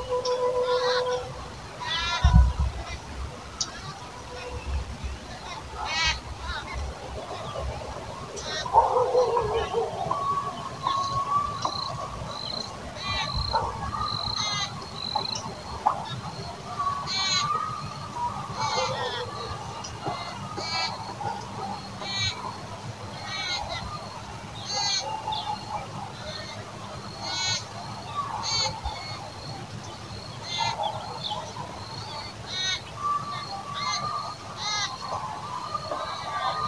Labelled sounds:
Large Grey Babbler (Argya malcolmi)